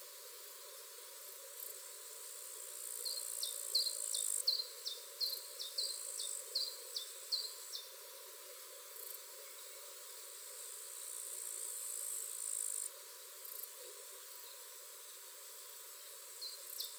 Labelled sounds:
Common Chiffchaff (Phylloscopus collybita)
- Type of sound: song